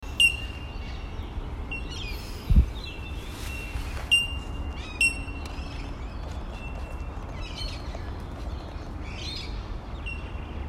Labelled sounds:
Bell Miner (Manorina melanophrys)
- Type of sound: song
- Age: adult
- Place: Royal Botanic Gardens Victoria - Melbourne, Australia
- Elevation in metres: 0
- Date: 2019-10-25 11:17